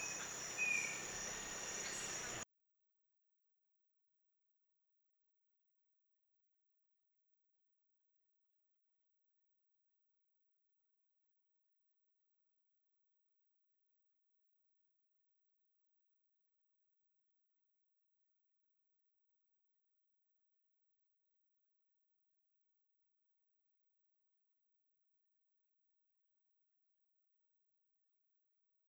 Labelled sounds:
Chestnut-backed Antbird (Poliocrania exsul)
- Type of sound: song